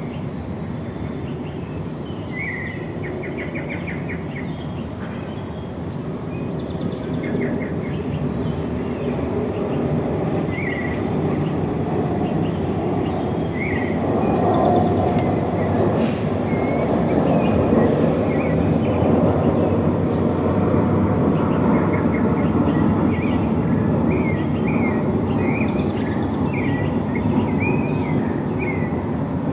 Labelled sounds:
Song Sparrow (Melospiza melodia)
- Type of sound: song